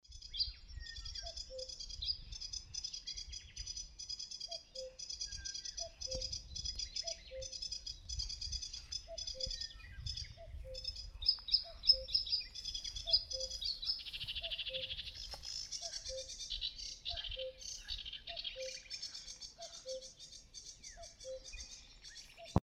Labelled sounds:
Great Reed Warbler (Acrocephalus arundinaceus)
- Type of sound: call
- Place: Gmina Pszczyna (near Wisła Wielka), pszczyński, śląskie, Poland
- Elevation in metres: 240
- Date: 2018-05-07 08:00
- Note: Habitat: Shallow lake covered with reeds